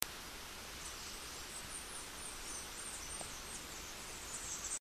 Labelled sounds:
Speckled Hummingbird (Adelomyia melanogenys)
- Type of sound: song
- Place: La Aurora, Serrania de los Yariguies, Galan, Santander, Colombia
- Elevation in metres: 2700